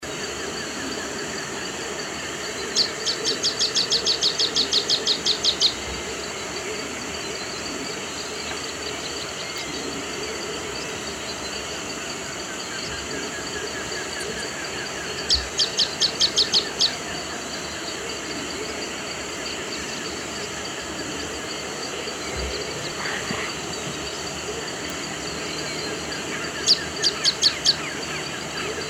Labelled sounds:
Social Flycatcher (Myiozetetes similis)
- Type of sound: song
- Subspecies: similis
- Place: Orellana: Laguna Añangu ('Napo Wildlife Center'), s-bank Río Napo, Ecuador
- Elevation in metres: 230
- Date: 1996-01-27 06:10